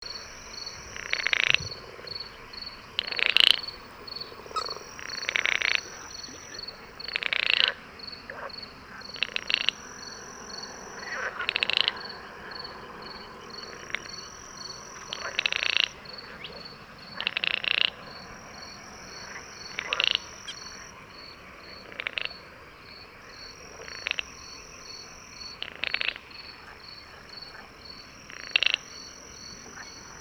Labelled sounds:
Baillon's Crake (Zapornia pusilla)
- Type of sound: song
- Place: Saint-Michel-en-Brenne, Indre, Centre, France
- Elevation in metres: 90
- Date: 2013-06-11 23:00